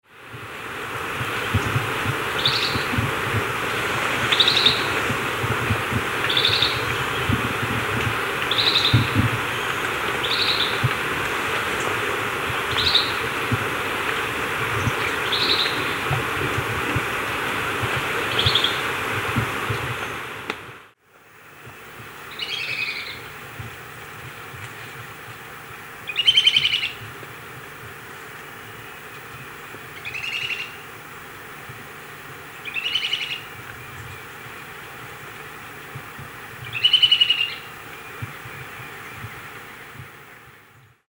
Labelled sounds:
Tyrannine Woodcreeper (Dendrocincla tyrannina)
- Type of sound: call
- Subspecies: tyrannina
- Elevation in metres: 2150
- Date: 1997-03-01 16:10